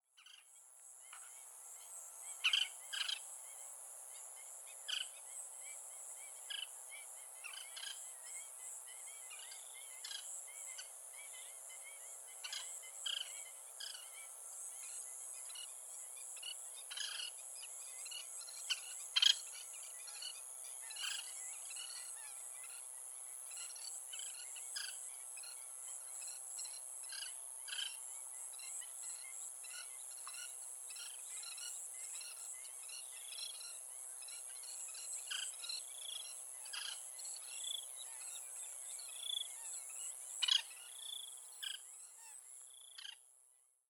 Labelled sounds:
Oriental Pratincole (Glareola maldivarum)
- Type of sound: alarm call, flight call
- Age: adult
- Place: Yan, Kedah, Malaysia
- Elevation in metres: 10
- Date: 2023-04-30 08:30